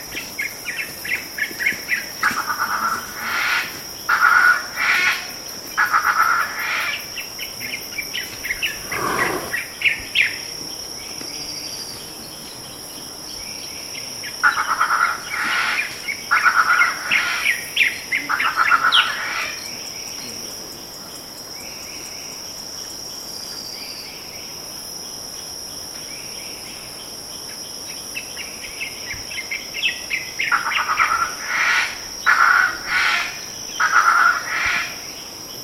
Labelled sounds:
Handsome Spurfowl (Pternistis nobilis)
- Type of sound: call
- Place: Buhoma, Bwindi Impenetrable Forest, Uganda
- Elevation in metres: 1500
- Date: 2013-02-20 11:00